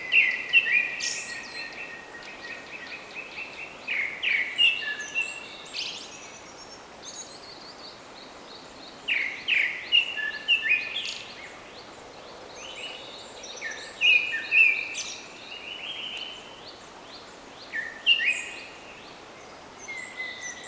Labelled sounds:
Grey-backed Thrush (Turdus hortulorum)